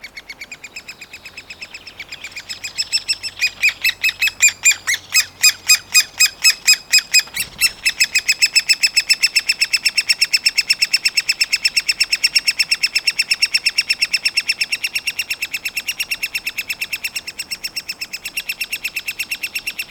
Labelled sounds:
Eurasian Three-toed Woodpecker (Picoides tridactylus)
- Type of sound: call
- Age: juvenile
- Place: Saarijärvi, Central Finland, Finland
- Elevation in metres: 120
- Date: 2012-06-20 07:00